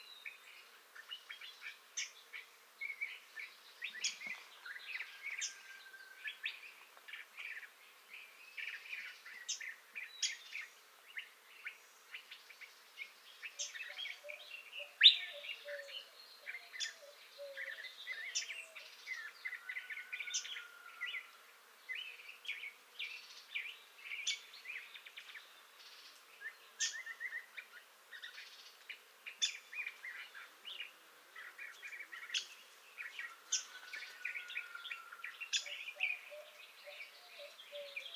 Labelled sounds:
Curve-billed Thrasher (Toxostoma curvirostre)